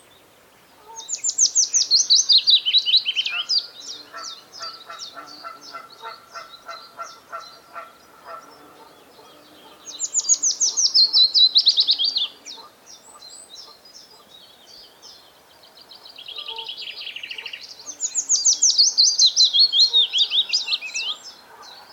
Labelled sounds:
Willow Warbler (Phylloscopus trochilus)
- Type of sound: song
- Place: Kalmthout, Antwerpen, Vlaanderen, Belgium
- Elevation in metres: 20
- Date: 2019-03-30 00:00